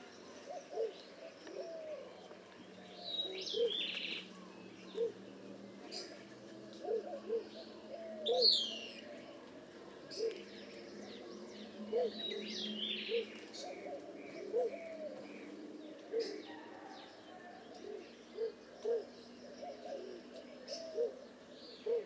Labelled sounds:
Russet-crowned Motmot (Momotus mexicanus)